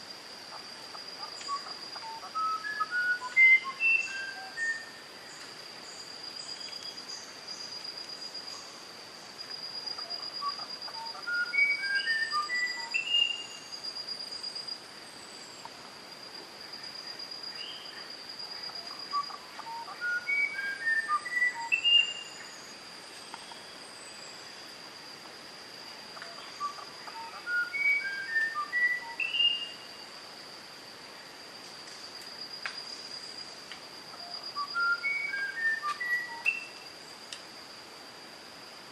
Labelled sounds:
Musician Wren (Cyphorhinus arada)
- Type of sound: song